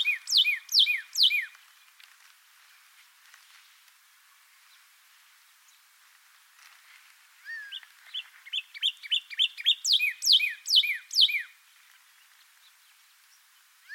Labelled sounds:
Northern Cardinal (Cardinalis cardinalis)
- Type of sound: song